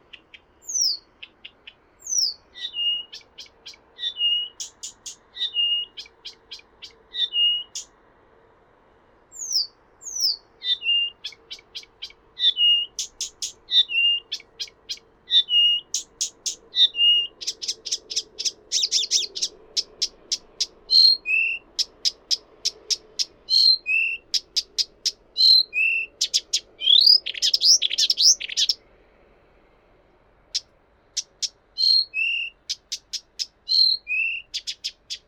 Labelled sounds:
Blyth's Reed Warbler (Acrocephalus dumetorum)
- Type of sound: song